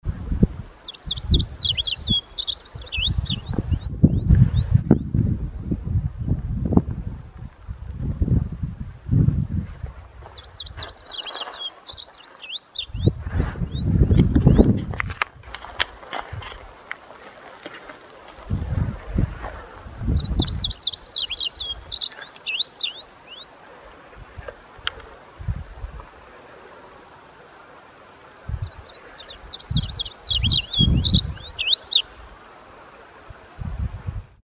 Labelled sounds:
Olive-backed Pipit (Anthus hodgsoni)
- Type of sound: song
- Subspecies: yunnanensis
- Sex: male
- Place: Yelizovsky District, Kamchatka Krai, Russian Federation
- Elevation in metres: 950
- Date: 2019-07-05 15:00